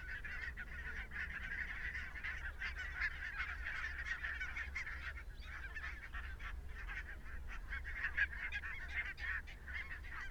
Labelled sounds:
Barnacle Goose (Branta leucopsis)